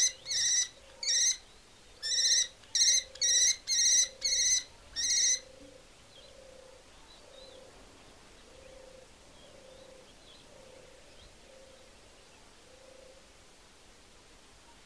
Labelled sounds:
Common Kestrel (Falco tinnunculus)
- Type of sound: call